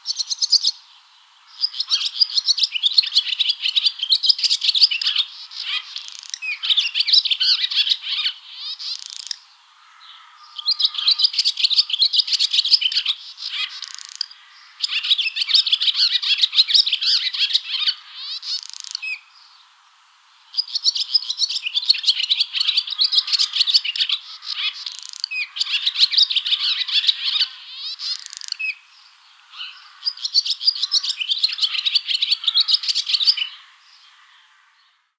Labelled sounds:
Barn Swallow (Hirundo rustica)
- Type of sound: song